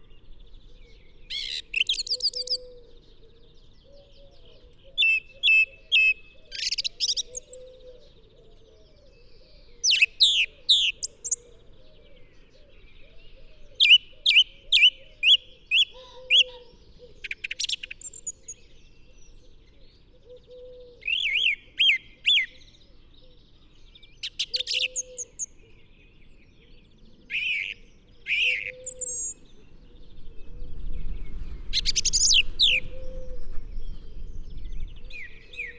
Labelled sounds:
Song Thrush (Turdus philomelos)
- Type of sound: song